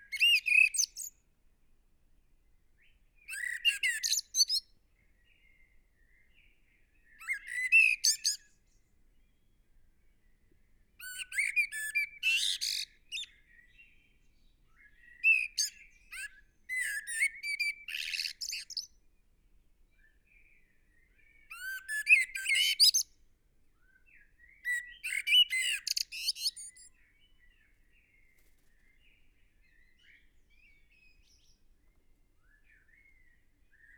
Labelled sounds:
Common Blackbird (Turdus merula)
- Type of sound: song